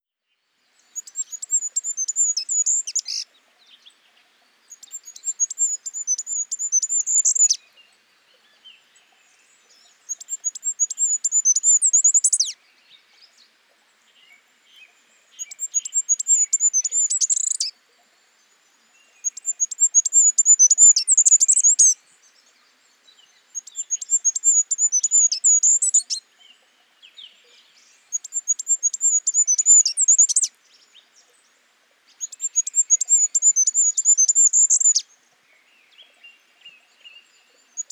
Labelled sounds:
Goldcrest (Regulus regulus)
- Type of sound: song
- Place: Escouloubre, Aude, Occitanie, France
- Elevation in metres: 1600
- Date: 2024-02-18 10:05